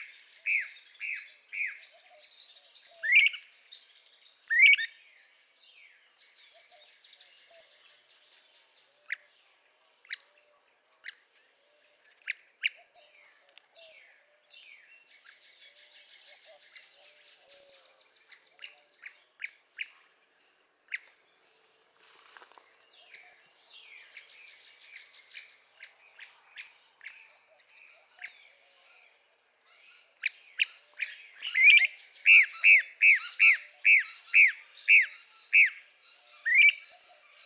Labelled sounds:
Brown-crested Flycatcher (Myiarchus tyrannulus)
- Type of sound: call